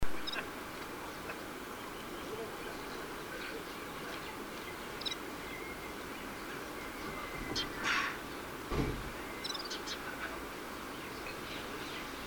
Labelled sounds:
Red-fronted Serin (Serinus pusillus)
- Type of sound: flight call
- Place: Mandal, Chamoli, Uttarakhand, India
- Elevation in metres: 1500
- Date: 2015-02-02 09:30